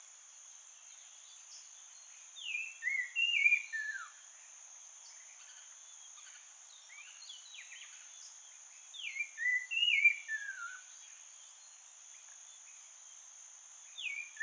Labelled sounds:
Nava's Wren (Hylorchilus navai)
- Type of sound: song
- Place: Uxpanapa road, Veracruz, Mexico
- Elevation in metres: 69
- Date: 2010-06-29